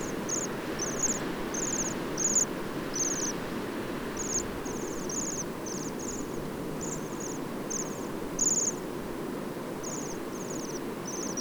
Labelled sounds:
Bohemian Waxwing (Bombycilla garrulus)
- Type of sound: call